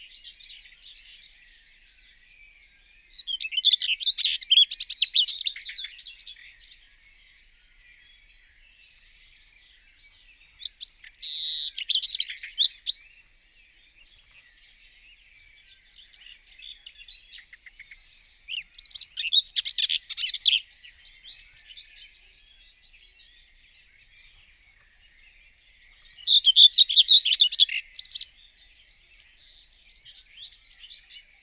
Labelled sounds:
Common Whitethroat (Curruca communis)